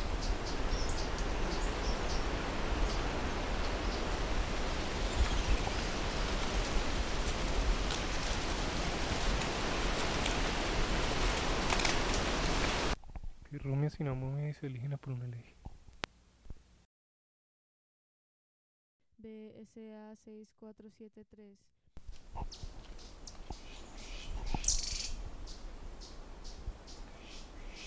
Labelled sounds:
Cinnamon Flycatcher (Pyrrhomyias cinnamomeus)